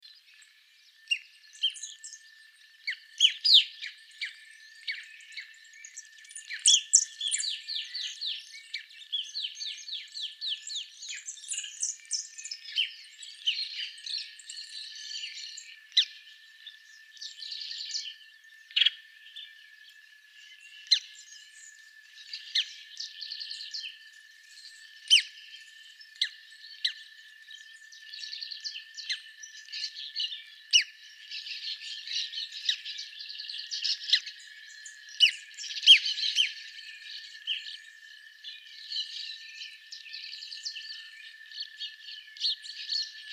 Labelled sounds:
Bolivian Blackbird (Oreopsar bolivianus)
- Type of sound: call, song
- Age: adult
- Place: Reserva Paraba Frente Roja (Armonia), Departamento de Cochabamba, Bolivia
- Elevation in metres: 1500
- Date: 2021-11-20 12:04
- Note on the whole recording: five leaving a small tree sequentially after giving a few calls perched; interval shortened at 0:15, then four birds at a feeding tray, singing as taking off; shortened at 1:28, 'chek' in flight; shortened at 1:33, 10 in flight briefly; interval shortened at 1:38, about 20 spread across a rocky hillside; shortened at 2:08; some good parts interspersed with the bad, like cicadas